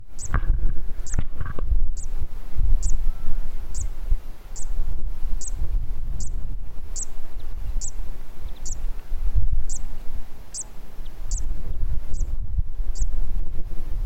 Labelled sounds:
Zitting Cisticola (Cisticola juncidis)
- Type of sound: song
- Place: O Morrazo (near Ons), Pontevedra, Galicia, Spain
- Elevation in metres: 40
- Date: 2021-06-19 11:00